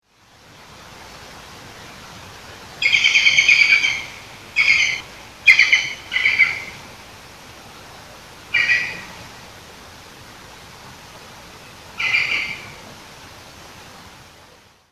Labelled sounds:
European Green Woodpecker (Picus viridis)
- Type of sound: alarm call
- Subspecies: karelini
- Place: Lippitte, Strelcha, Pazardzhik Province, Bulgaria
- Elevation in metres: 480
- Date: 2015-09-26 18:31